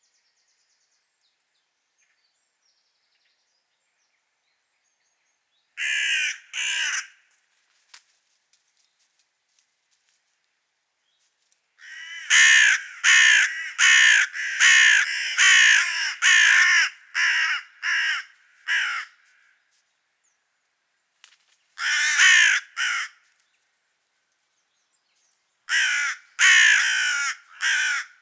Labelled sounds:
Carrion Crow (Corvus corone)
- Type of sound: alarm call
- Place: Bernissart, Hainaut, Wallonie, Belgium
- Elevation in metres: 20
- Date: 2019-02-25 13:30